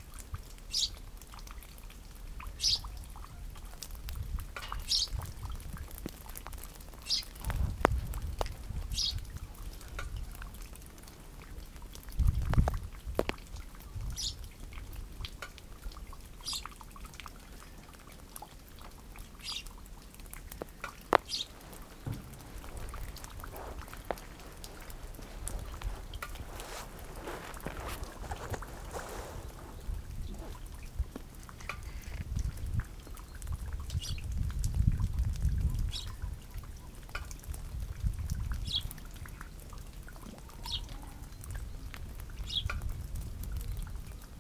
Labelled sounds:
House Sparrow (Passer domesticus)